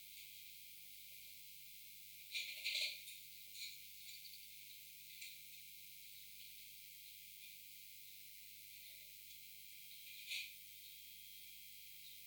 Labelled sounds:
Cyprian Plump Bush-cricket (Isophya mavromoustakisi)
- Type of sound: calling song